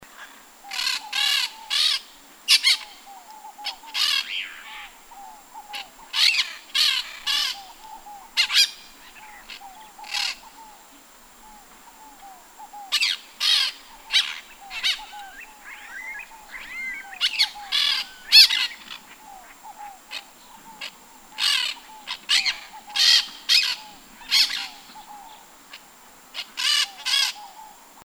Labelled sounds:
Peach-fronted Parakeet (Eupsittula aurea)
- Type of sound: canto
- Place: Área 1 - Consultoria Terracal, Guadalupe-PI, Piauí, Brazil
- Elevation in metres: 200
- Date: 2015-03-12 09:20